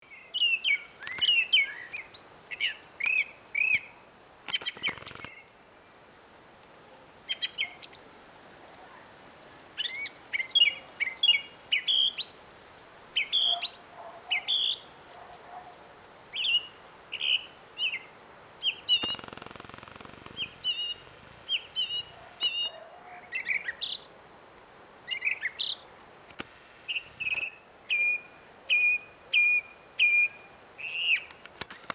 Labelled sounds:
Song Thrush (Turdus philomelos)
- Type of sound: song
- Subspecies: philomelos
- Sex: male
- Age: adult
- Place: Toky, Pidvolochys'kyi district, Ternopil's'ka oblast, Ukraine
- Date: 2022-05-17 21:00